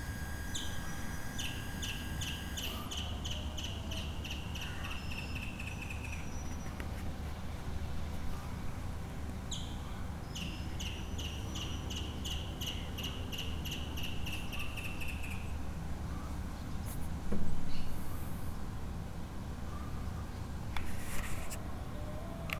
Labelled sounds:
Mangrove Kingfisher (Halcyon senegaloides)